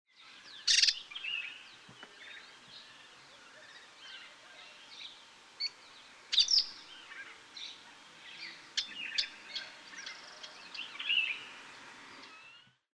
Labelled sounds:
Dusky Sunbird (Cinnyris fuscus)
- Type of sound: call
- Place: Erongo Wilderness Lodge, Namibia
- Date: 2016-11-12 8:00